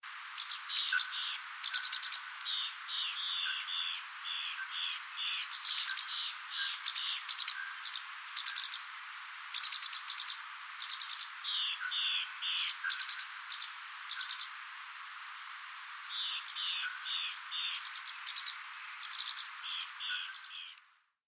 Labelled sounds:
Star-throated Antwren (Rhopias gularis)
- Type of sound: call
- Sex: female, male
- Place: Reserva Ecológica de Guapi Açu (REGUA), RJ, Brazil
- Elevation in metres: 30
- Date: 2015-10-26 08:30